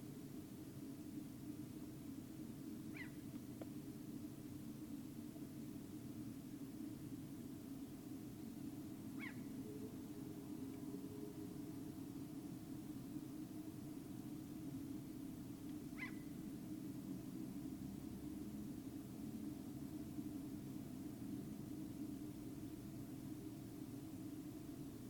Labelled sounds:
Common Gull (Larus canus)
- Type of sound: nocturnal flight call